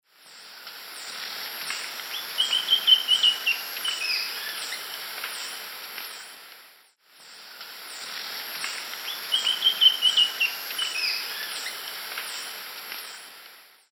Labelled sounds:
White-flanked Antwren (Myrmotherula axillaris)
- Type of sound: call, filght calls
- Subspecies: albigula
- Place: Esmeraldas: Awacachi Biological Corridor, Río Bogotá area, Ecuador
- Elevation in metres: 100